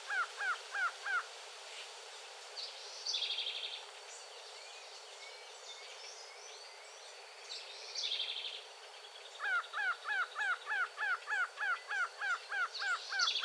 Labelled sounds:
Variable Antshrike (Thamnophilus caerulescens)
- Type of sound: song